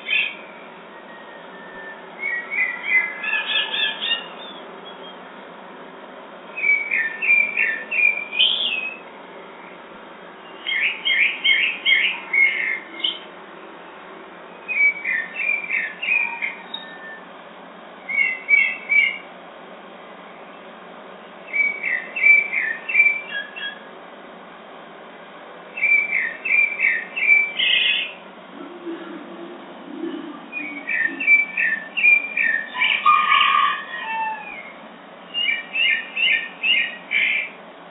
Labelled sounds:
Pale-breasted Thrush (Turdus leucomelas)
- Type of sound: song